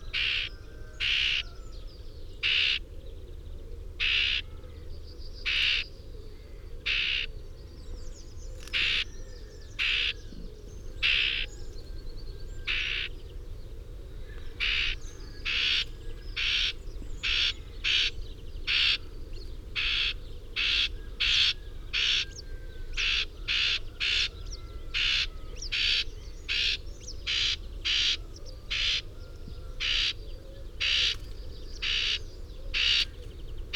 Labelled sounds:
Common Whitethroat (Curruca communis)
- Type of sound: call